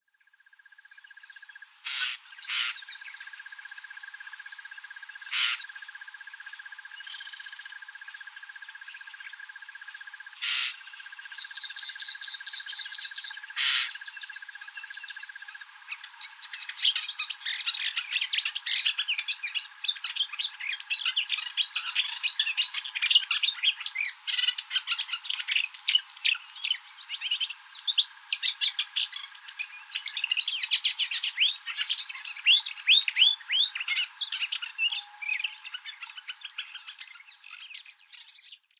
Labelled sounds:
Common Whitethroat (Curruca communis)
- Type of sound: alarm call, song
- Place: Moqhaka Local Municipality, Northern Free State, Free State, South Africa
- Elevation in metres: 1300
- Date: 2021-03-05 06:00
- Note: First giving warning call then going into song. Riverine vegetation along Vaal River